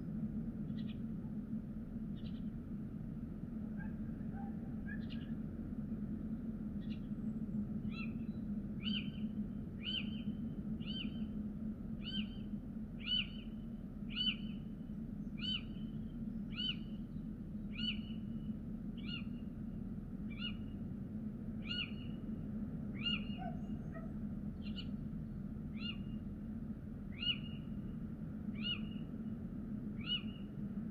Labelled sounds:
Little Owl (Athene noctua)